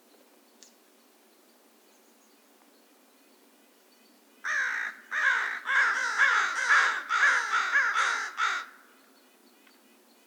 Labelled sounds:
American Crow (Corvus brachyrhynchos)
- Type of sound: call